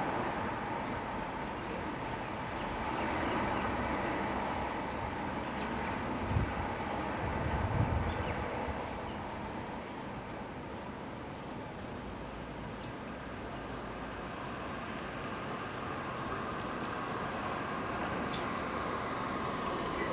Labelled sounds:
Common Myna (Acridotheres tristis)